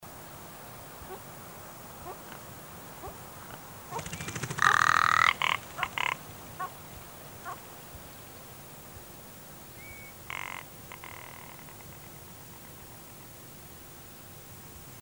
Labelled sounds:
Rock Ptarmigan (Lagopus muta)
- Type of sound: call
- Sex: male
- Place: Padjelanta, Sweden
- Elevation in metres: 900
- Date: 1982-07-13
- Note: Ref. tape A 160-174